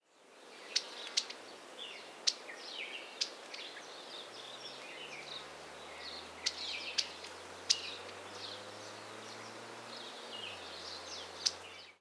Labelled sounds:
Mauritius Fody (Foudia rubra)
- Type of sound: call
- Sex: female
- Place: Black River Gorges National Park, Savanne District, Mauritius
- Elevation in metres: 700
- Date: 2017-10-03 13:40